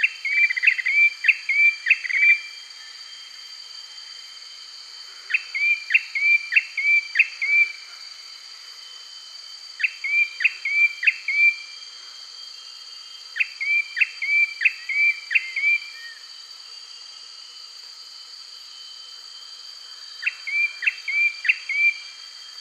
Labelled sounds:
Rufous-tailed Tailorbird (Orthotomus sericeus)
- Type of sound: song